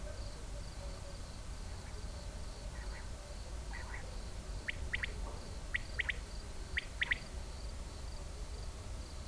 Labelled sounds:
Common Quail (Coturnix coturnix)
- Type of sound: nocturnal flight call
- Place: Lasseubetat, Pyrénées-Atlantiques, Nouvelle-Aquitaine, France
- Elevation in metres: 300
- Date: 2021-06-13 03:30